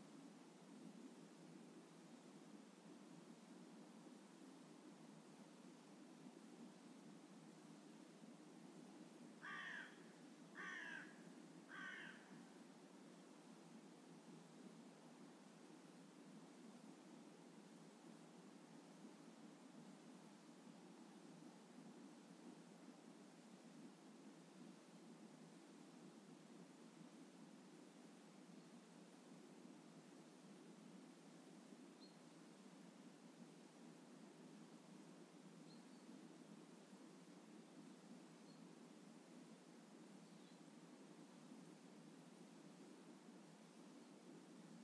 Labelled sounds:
Carrion Crow (Corvus corone)